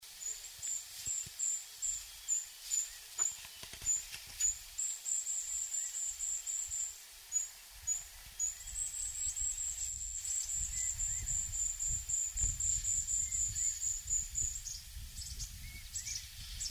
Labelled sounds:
Fire-tailed Sunbird (Aethopyga ignicauda)
- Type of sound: call, alarm(?) or may be courtship(?)
- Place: en route Bomdila, India
- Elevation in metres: 1700
- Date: 2017-04-25 17:00